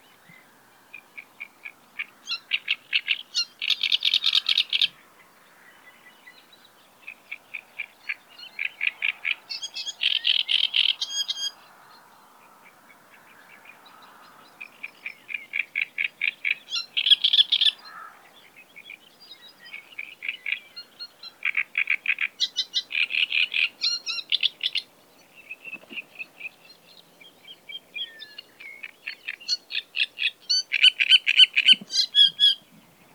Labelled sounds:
Great Reed Warbler (Acrocephalus arundinaceus)
- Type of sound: song